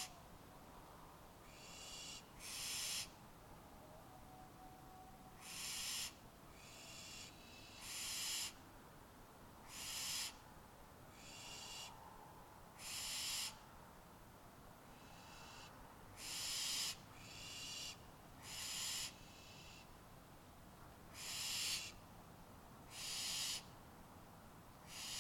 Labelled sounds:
Western Barn Owl (Tyto alba)